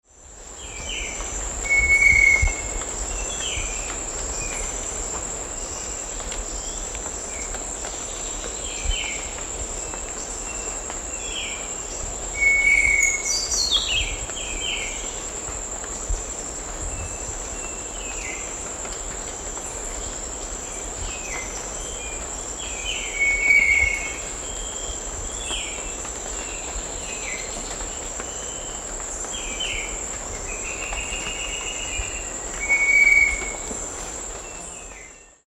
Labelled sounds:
Little Tinamou (Crypturellus soui)
- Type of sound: call
- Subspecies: harterti
- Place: Esmeraldas: Playa de Oro, village and vicinity, Río Santiago, Ecuador
- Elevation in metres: 70
- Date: 1996-05-10